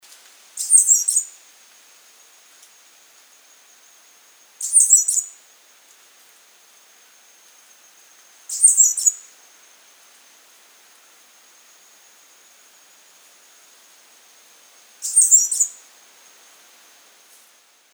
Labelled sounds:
Sooty Grassquit (Asemospiza fuliginosa)
- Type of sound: song
- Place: Reserva Ecológica de Guapiaçu, RJ, Brazil
- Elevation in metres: 200
- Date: 2010-09-24 07:00
- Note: Song from male, in a patch of non-native bamboo. Photo of the same bird: